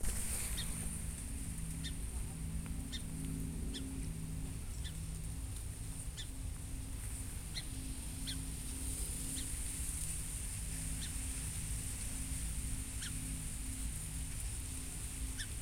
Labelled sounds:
Song Sparrow (Melospiza melodia)
- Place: Refuge faunique Marguerite-d'Youville, Châteauguay, Roussillon, Québec, Canada
- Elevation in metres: 20
- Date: 2022-09-29 15:00
- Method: in the hand